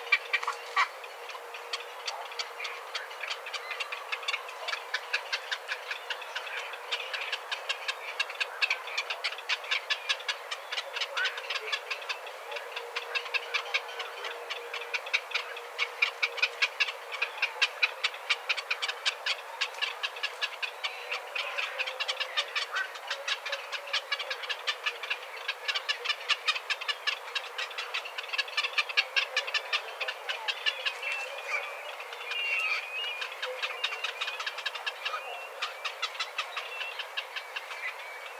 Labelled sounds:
Black-crowned Night Heron (Nycticorax nycticorax)